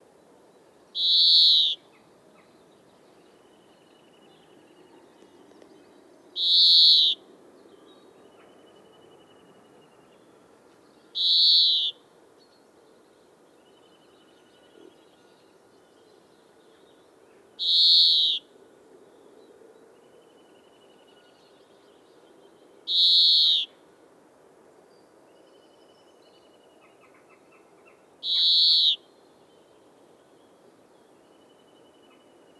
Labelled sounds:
European Greenfinch (Chloris chloris)
- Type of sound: song
- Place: near Capheaton, Northumberland, England, United Kingdom
- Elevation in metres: 190
- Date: 2003-04-21 08:30